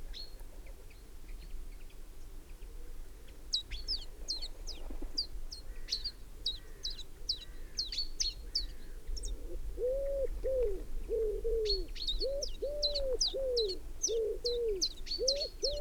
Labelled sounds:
Common Chiffchaff (Phylloscopus collybita)